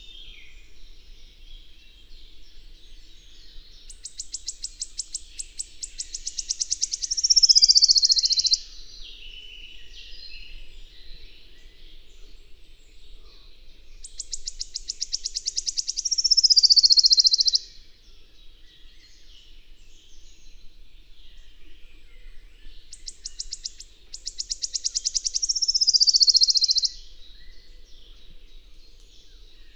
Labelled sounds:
Wood Warbler (Phylloscopus sibilatrix)
- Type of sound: song